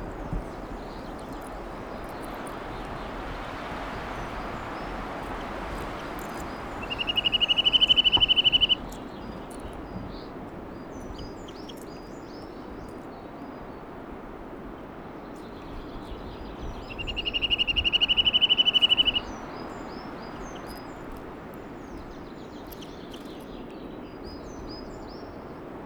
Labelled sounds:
Corsican Nuthatch (Sitta whiteheadi)
- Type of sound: song